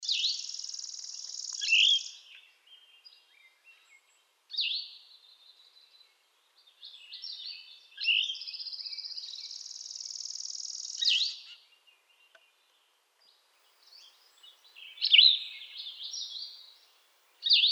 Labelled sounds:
Cassin's Vireo (Vireo cassinii)
- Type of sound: call, song
- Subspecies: cassinii
- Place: Trout Creek, Wells Gray Provincial Park, British Columbia, Canada
- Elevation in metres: 750
- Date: 2014-06-28 06:53
- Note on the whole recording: Individual No 1 recorded here, 2nd recording of it